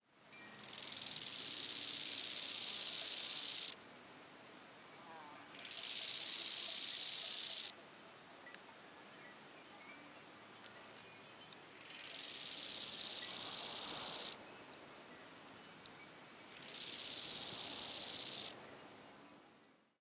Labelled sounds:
Chorthippus biguttulus
- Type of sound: calling song
- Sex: male
- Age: adult
- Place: Neussargues en Pinatelle, Cantal, Auvergne-Rhône-Alpes, France
- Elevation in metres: 850
- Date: 2017-10-15 16:00